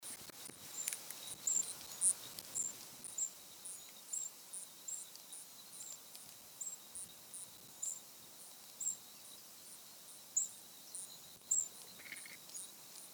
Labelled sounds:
Yellow Bishop (Euplectes capensis)
- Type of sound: call
- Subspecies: capensis
- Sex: male
- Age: adult
- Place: Cape of Good Hope NP, Western Cape, South Africa
- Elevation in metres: 120
- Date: 2019-10-18 06:40